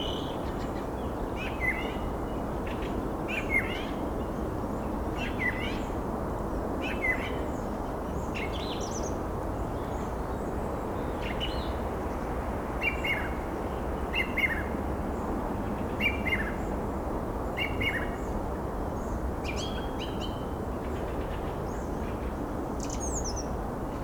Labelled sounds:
Song Thrush (Turdus philomelos)
- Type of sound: song